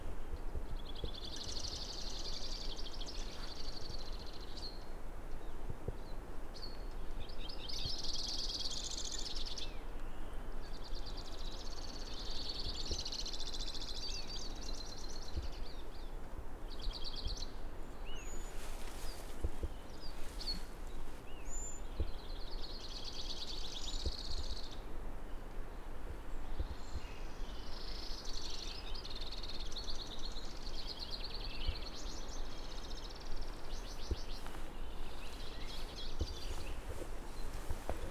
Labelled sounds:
Black-chinned Siskin (Spinus barbatus)
- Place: Lapataia, Ushuaia, Tierra del Fuego, Argentina
- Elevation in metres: 40
- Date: 2022-12-03 10:00